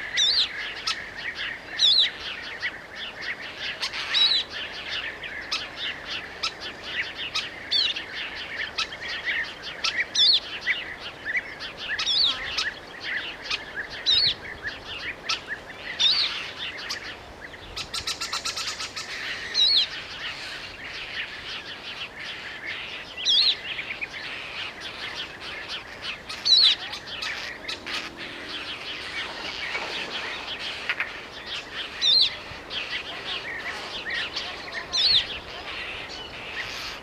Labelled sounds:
European Roller (Coracias garrulus)